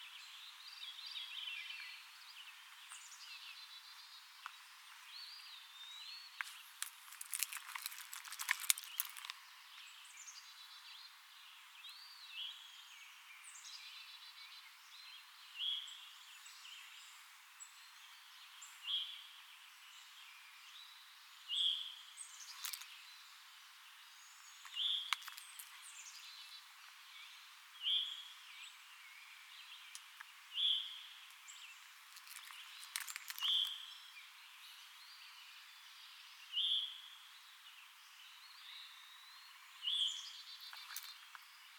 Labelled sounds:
Veery (Catharus fuscescens)
- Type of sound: call
- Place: Hopewell Township, Mercer County, New Jersey, United States
- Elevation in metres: 40
- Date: 2022-05-27 08:30